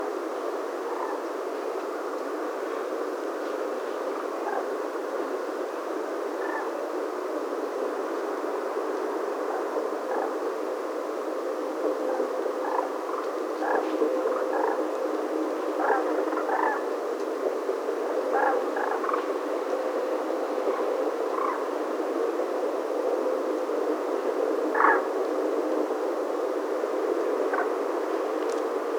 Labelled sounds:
Common Crane (Grus grus)
- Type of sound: nocturnal flight call
- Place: Avignon, Vaucluse, Provence-Alpes-Côte d'Azur, France
- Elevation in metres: 20
- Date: 2021-03-10 21:09